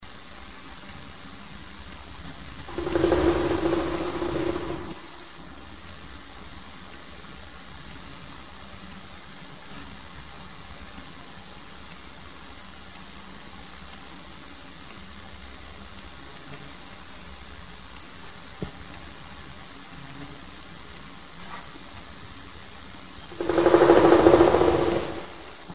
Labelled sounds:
Pileated Woodpecker (Dryocopus pileatus)
- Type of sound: drumming
- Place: Bow, Skagit County, Washington, United States
- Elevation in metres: 30
- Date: 2016-04-25 20:00